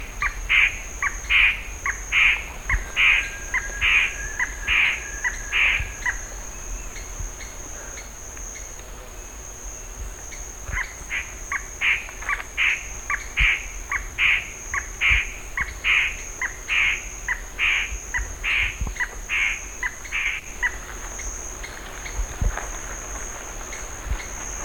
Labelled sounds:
Grey Antbird (Cercomacra cinerascens)
- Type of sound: song
- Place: Rio Grande, Sierra de Imataca, Bolivar, Venezuela
- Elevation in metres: 320
- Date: 1994-07-17